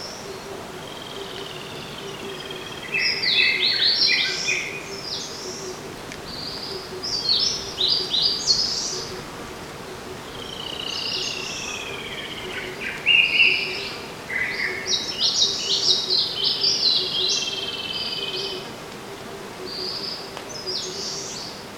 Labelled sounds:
Eastern Crowned Warbler (Phylloscopus coronatus)
- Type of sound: song